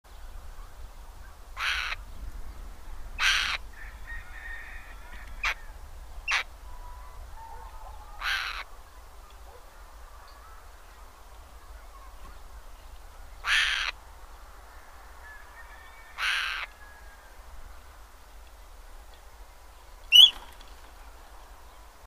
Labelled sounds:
Black-winged Kite (Elanus caeruleus)
- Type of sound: call, flight call
- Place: espartinas, sevilla, andalucía, Spain
- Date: 2017-01-20